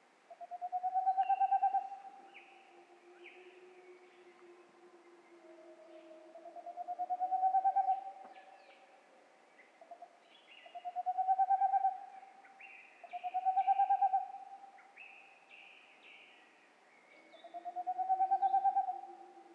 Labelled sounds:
Boreal Owl (Aegolius funereus)
- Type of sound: song